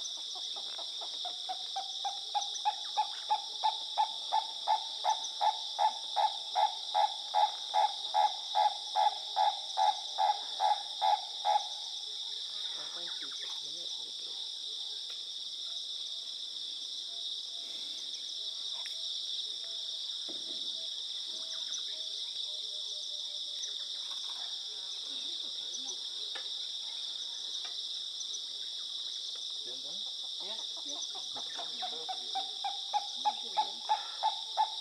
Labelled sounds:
Purple-crested Turaco (Gallirex porphyreolophus)
- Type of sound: call